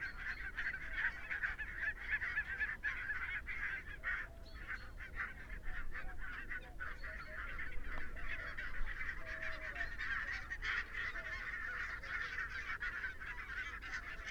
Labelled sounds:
Barnacle Goose (Branta leucopsis)